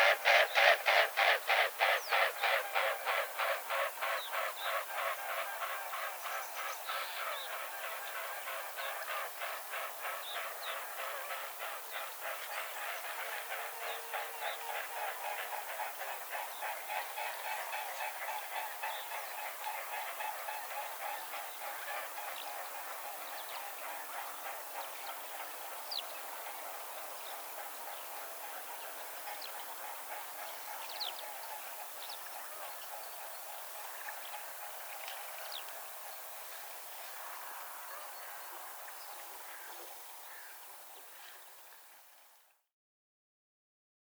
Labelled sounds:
Mute Swan (Cygnus olor)
- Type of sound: flight call